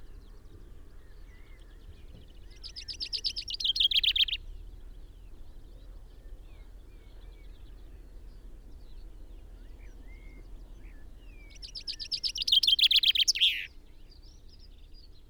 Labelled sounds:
Common Chaffinch (Fringilla coelebs)
- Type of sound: song
- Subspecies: coelebs
- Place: Ryedale District (near Helperthorpe), North Yorkshire, England, United Kingdom
- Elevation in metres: 80
- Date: 2023-05-09 07:39